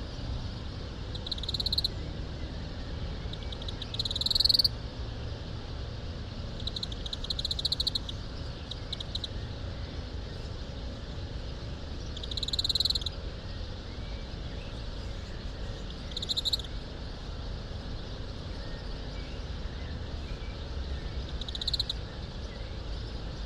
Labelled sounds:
Tropical Kingbird (Tyrannus melancholicus)
- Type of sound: song